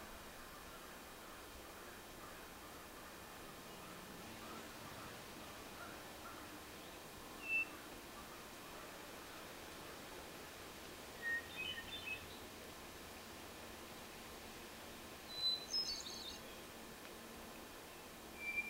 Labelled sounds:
Hermit Thrush (Catharus guttatus)
- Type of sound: song